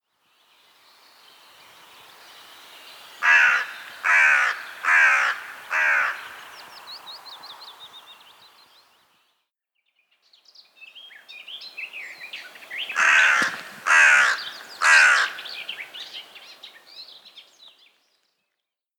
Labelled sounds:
Hooded Crow (Corvus cornix)
- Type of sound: flight call
- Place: Särna, Dalarna, Sweden
- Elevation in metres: 440
- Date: 2015-06-03 08:00